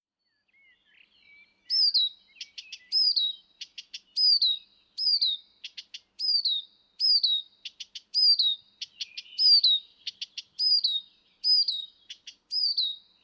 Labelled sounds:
Blyth's Reed Warbler (Acrocephalus dumetorum)
- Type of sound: song
- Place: Ersmark, Umeå Municipality, Västerbottens län, Sweden
- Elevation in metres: 40
- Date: 2021-06-13 22:00